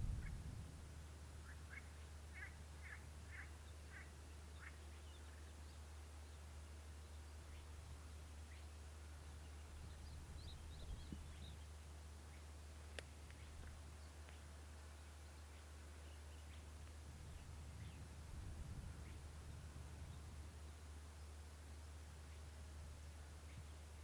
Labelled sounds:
Spotted Crake (Porzana porzana)
- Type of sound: song